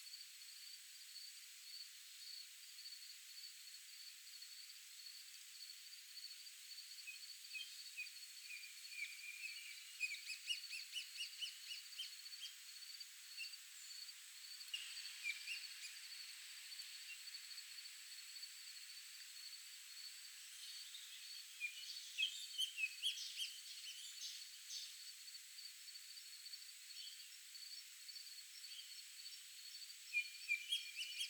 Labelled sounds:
Grey-collared Becard (Pachyramphus major)
- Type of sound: call